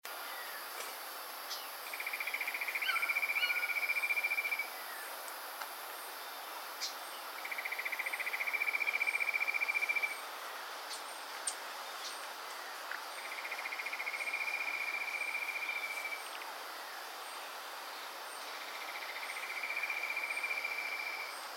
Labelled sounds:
Trilling Gnatwren (Ramphocaenus melanurus)
- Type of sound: call, song
- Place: Atalaya Mirador, Cuzco, Peru
- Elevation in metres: 650
- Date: 2010-10-19 07:30
- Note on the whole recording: Response to playback from a bird (possibly two?) downslope from mirador, perched about 2-5m up in second growth humid woodland on Pantiacolla Ridge